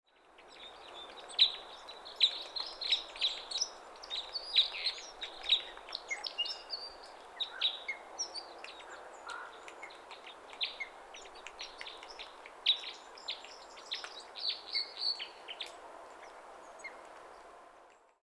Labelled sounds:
Red Crossbill (Loxia curvirostra)
- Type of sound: call
- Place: Gmina Lipowiec Kościelny, Mława County, Masovian Voivodeship, Poland
- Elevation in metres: 160
- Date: 2014-02-14 11:00